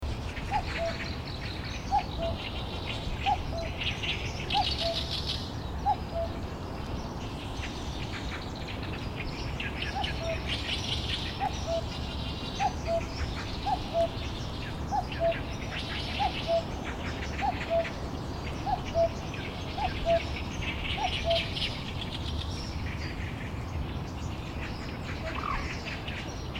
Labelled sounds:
Common Cuckoo (Cuculus canorus)
- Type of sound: song
- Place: Beijing, Yuanmingyuan Park, China
- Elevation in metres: 50
- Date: 2022-05-24 06:30